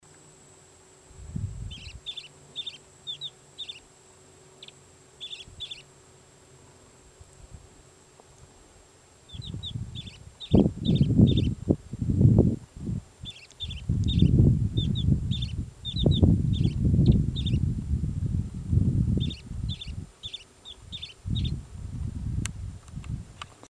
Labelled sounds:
Alpine Accentor (Prunella collaris)
- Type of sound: song
- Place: Takayama, Gifu Prefecture, Japan
- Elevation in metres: 2800
- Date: 2013-06-28 16:30